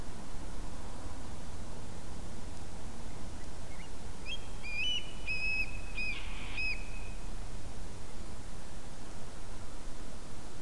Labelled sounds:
Eurasian Stone-curlew (Burhinus oedicnemus)
- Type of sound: nocturnal flight call
- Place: Bolquère, Pyrénées-Orientales, Occitanie, France
- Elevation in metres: 1700
- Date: 2021-09-17 23:30